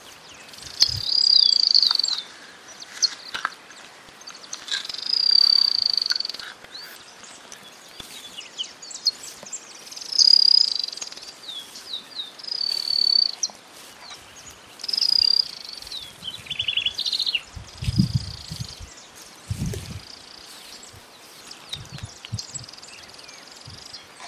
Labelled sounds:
Short-billed Canastero (Asthenes baeri)
- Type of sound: flight call, song
- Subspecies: baeri
- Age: adult
- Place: Parque Estadual do Esphinillo Barra do Quaraí, Brazil
- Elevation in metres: 70
- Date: 2021-11-03 16:35